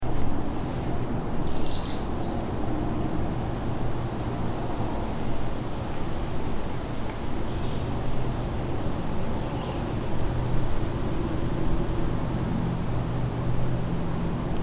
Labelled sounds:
Northern Parula (Setophaga americana)
- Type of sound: song
- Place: Overland Park Arboretum & Botanical Gardens, Johnson County, Kansas, United States
- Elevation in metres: 300
- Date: 2017-05-15 08:49
- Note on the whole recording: Bird singing natural song from forest canopy 10m from main paved path